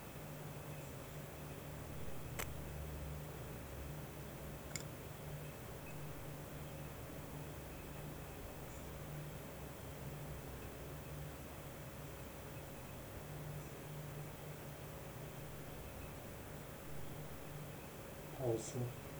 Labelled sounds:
Poecilimon martinae